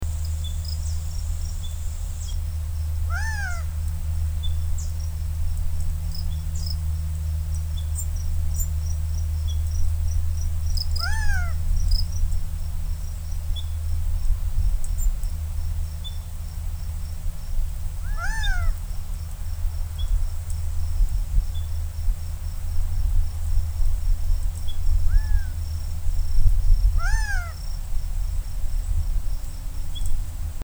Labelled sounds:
Gambel's Quail (Callipepla gambelii)
- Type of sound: call
- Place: Phoenix, Maricopa County, Arizona, United States
- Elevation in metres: 460
- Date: 2018-07-19 08:00
- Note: Four calls